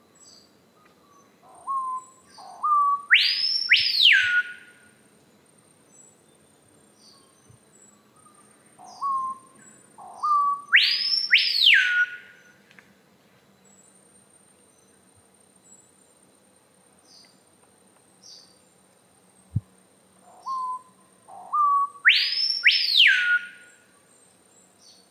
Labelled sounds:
Screaming Piha (Lipaugus vociferans)
- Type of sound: song